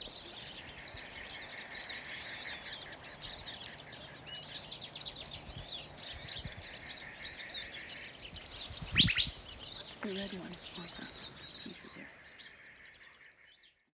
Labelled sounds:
Curve-billed Thrasher (Toxostoma curvirostre)
- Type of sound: song